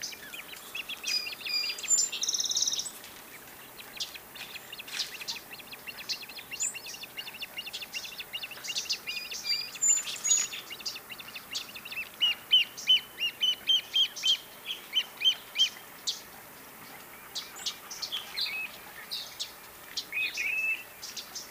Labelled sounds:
Western Grebe (Aechmophorus occidentalis)
- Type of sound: begging call, song
- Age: adult, juvenile
- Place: Otay Lakes, San Diego Co., California, United States
- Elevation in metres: 140
- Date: 2018-01-24 07:48
- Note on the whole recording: adult with two babies, more adults singing in background